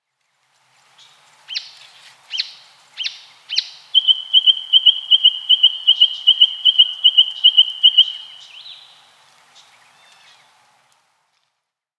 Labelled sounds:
White-throated Honeyeater (Melithreptus albogularis)
- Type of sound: call, song
- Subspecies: albogularis
- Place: Litchfield Park, Northern Territory, Australia
- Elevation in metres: 80
- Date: 2012-11-02 06:30